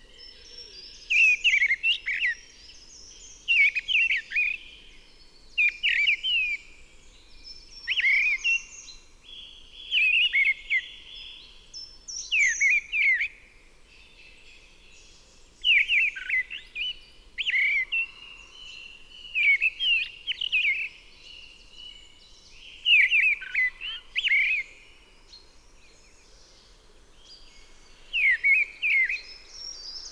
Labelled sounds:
Mistle Thrush (Turdus viscivorus)
- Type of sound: song